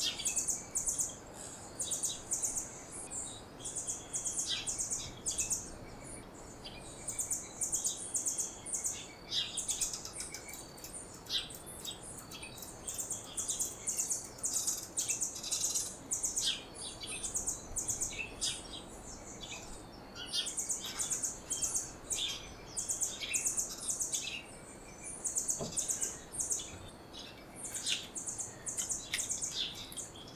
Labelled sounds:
Glittering-throated Emerald (Chionomesa fimbriata)
- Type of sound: song